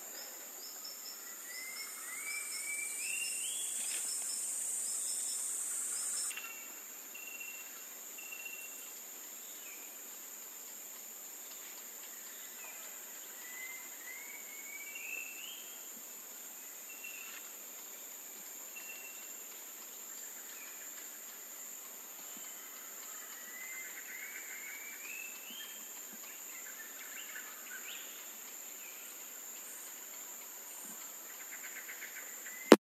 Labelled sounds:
Yellow-throated Cuckoo (Chrysococcyx flavigularis)